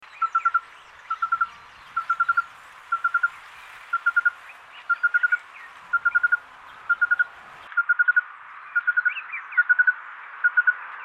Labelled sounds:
Green Tinkerbird (Pogoniulus simplex)
- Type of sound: song
- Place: Kilosa, Morogoro Region, Tanzania
- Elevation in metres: 380
- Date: 2017-10-10 12:51